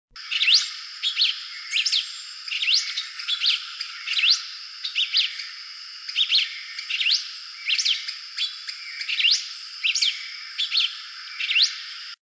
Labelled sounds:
Silver-beaked Tanager (Ramphocelus carbo)
- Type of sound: song
- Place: Réserve Trésor - Montagne de Kaw - Roura, French Guiana
- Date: 2010-03-11 09:30